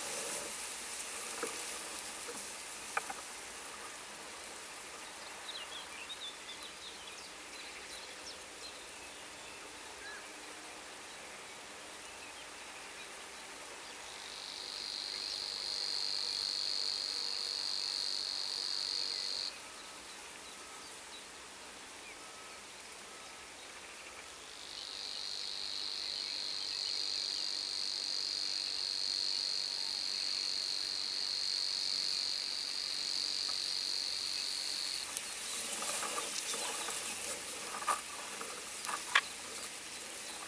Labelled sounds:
Savi's Warbler (Locustella luscinioides)